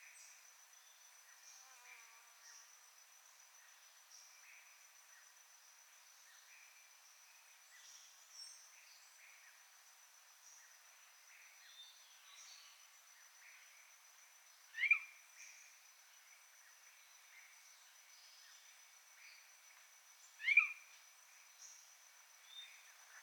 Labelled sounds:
Greyish Mourner (Rhytipterna simplex)